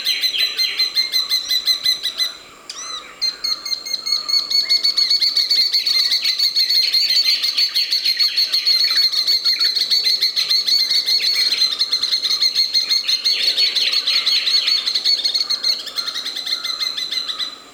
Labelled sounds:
Heart-spotted Woodpecker (Hemicircus canente)
- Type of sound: call
- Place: PORORA, KANNUR, India
- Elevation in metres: 50
- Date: 2019-01-17 18:05
- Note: Two birds, calling from a tree